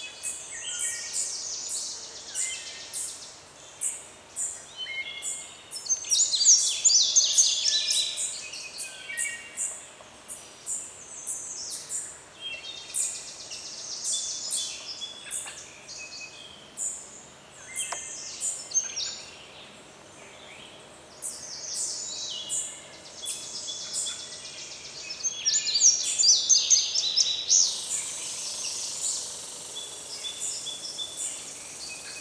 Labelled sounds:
Indigo Bunting (Passerina cyanea)
- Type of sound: song